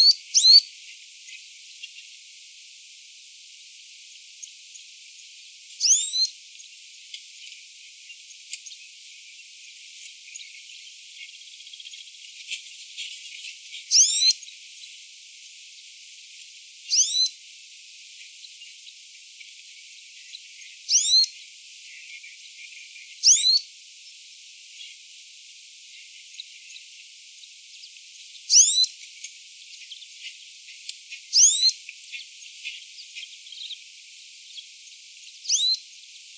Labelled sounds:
Winding Cisticola (Cisticola marginatus)
- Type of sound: call